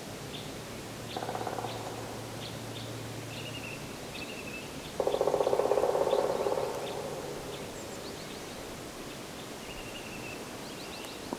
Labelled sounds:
Black Woodpecker (Dryocopus martius)